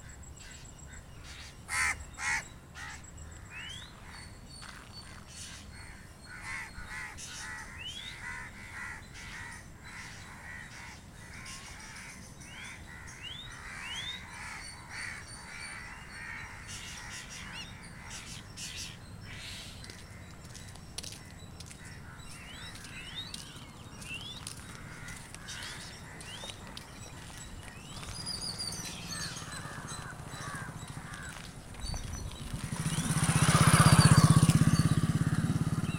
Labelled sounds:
Black Drongo (Dicrurus macrocercus)
- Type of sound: call